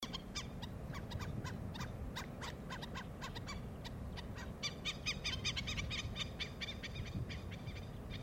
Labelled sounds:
Black-necked Stilt (Himantopus mexicanus)
- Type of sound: call
- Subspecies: knudseni
- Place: Kauai County, Hawaii, United States
- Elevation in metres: 0
- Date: 2015-01-10 15:30